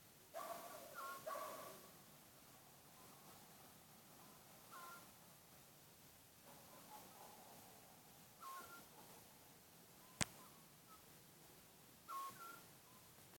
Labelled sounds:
Cyprus Scops Owl (Otus cyprius)
- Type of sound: song